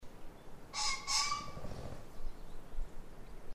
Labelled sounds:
Green Pheasant (Phasianus versicolor)
- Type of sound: song
- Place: Yakushima-chō, Kagoshima-ken, Japan
- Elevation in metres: 70
- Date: 2015-03-24 05:25